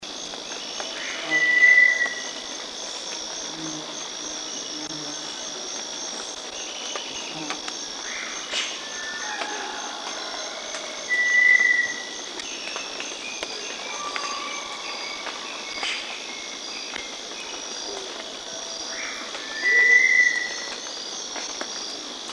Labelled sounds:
Little Tinamou (Crypturellus soui)
- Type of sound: song
- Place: Reserva Extrativista Alto Juruá. Pedra Pintada, Brazil
- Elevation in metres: 240
- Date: 1999-09-16 17:55
- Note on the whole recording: várzea forest near settlement - getting dark